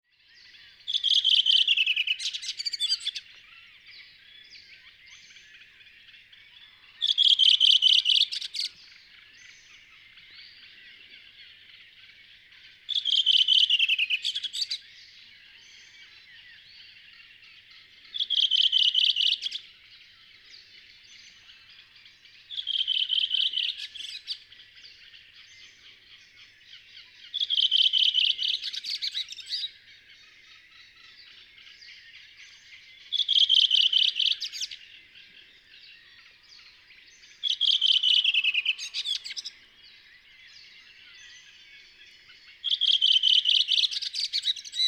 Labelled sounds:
Redwing (Turdus iliacus)
- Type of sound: song
- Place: Ryholm, Västergötland, Sweden
- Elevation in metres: 90
- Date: 2019-06-14 02:51